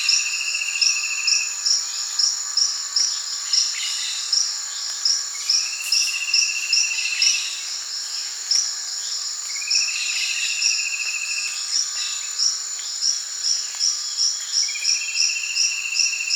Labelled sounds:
Trilling Gnatwren (Ramphocaenus melanurus)
- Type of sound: song